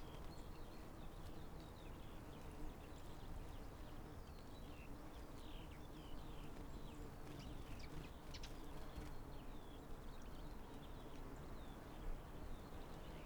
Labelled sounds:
Eurasian Tree Sparrow (Passer montanus)
- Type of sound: call